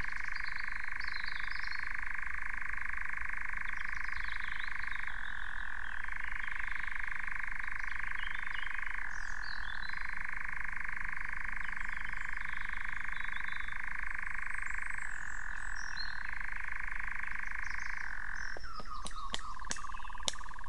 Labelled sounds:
European Nightjar (Caprimulgus europaeus)